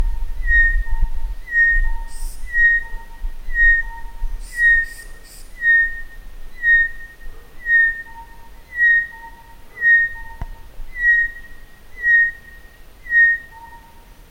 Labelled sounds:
Tropical Boubou (Laniarius major)
- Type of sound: duet
- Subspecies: ambiguus
- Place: Castle Lodge Mount Kenya, Kenya
- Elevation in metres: 2100
- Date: 2023-04-04 17:30